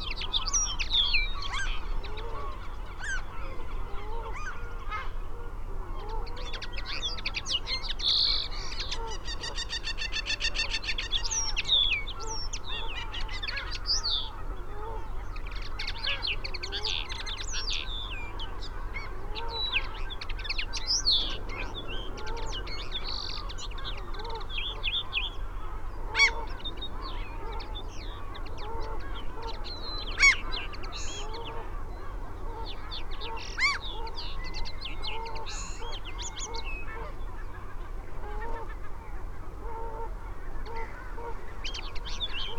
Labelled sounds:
Common Linnet (Linaria cannabina)
- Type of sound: song